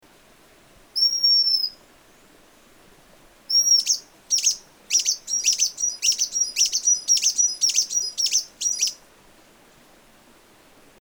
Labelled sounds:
Maroon-belted Chat-Tyrant (Ochthoeca thoracica)
- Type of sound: call, song
- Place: Apalla-Andamarca Road, Junin, Peru
- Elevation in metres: 2600
- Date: 2011-09-30 15:30
- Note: response to playback from a pair of birds along a small stream